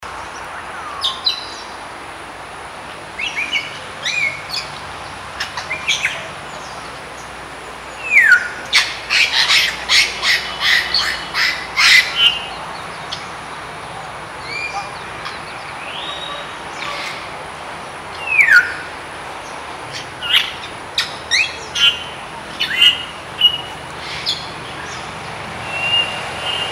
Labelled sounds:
Grey Parrot (Psittacus erithacus)
- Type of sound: call, song
- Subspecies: erithacus
- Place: Limbe Botanical Garden, Limbe, Cameroon
- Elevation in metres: 10
- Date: 2012-04-07
- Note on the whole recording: Several released birds that were confiscated from the bird trade, they are fed here and free flying though some are in a cage till they are rehabilitated enough to fly round the park